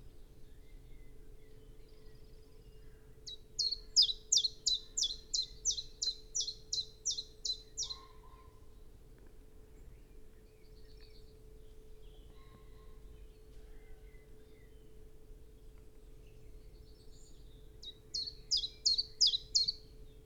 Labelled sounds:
Common Chiffchaff (Phylloscopus collybita)
- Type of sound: song